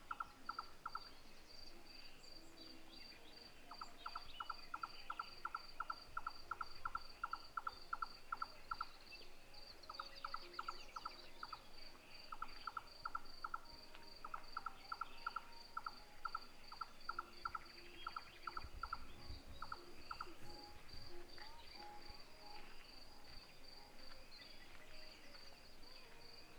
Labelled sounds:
Red-necked Nightjar (Caprimulgus ruficollis)
- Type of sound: song